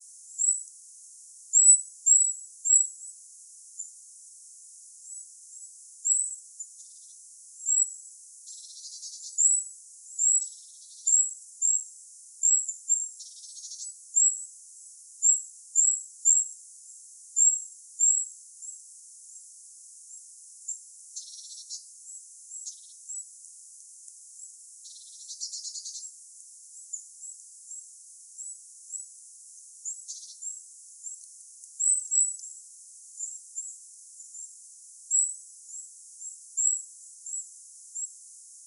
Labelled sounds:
Goldcrest (Regulus regulus)
- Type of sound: call
- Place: Augsburg, Siebentischwald, east Siebenbrunner Quellflur, Germany
- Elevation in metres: 500
- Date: 2014-11-01 09:00
- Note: --in mixed forest -- probably the same as XC201005